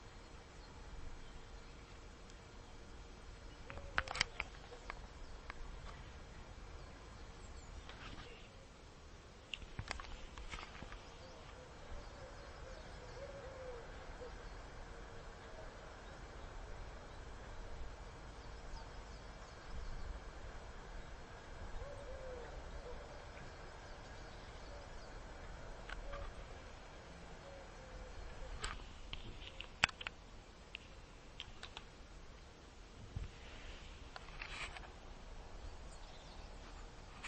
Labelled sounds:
Coal Tit (Periparus ater)
- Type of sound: song